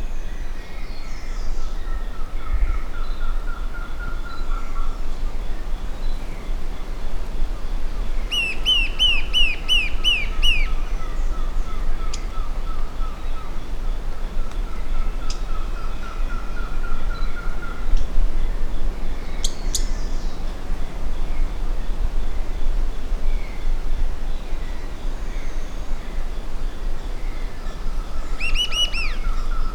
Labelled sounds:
Bahia Tyrannulet (Phylloscartes beckeri)
- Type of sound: song
- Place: Bandeira, Minas Gerais, Brazil
- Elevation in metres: 400
- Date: 2016-09-30 08:00